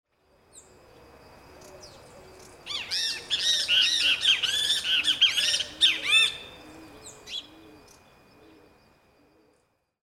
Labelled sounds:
Great Kiskadee (Pitangus sulphuratus)
- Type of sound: song
- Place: Colonia Del Sacramento, Colonia, Uruguay
- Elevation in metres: 0
- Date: 2014-03-11 8:15
- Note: Two birds singing at the same time